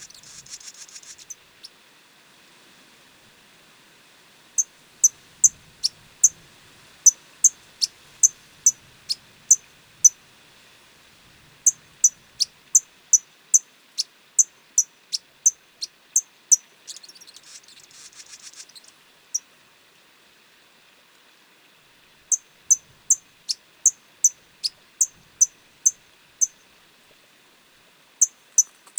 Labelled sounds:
White-vented Violetear (Colibri serrirostris)
- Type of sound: canto